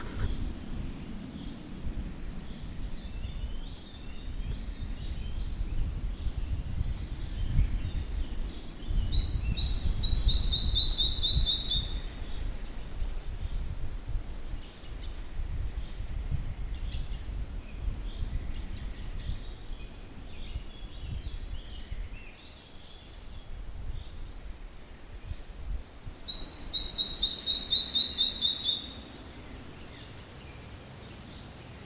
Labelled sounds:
Red-breasted Flycatcher (Ficedula parva)
- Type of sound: song
- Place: Gmina Stare Babice (near Buda), warszawski zachodni, mazowieckie, Poland
- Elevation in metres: 80
- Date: 2019-05-28 06:30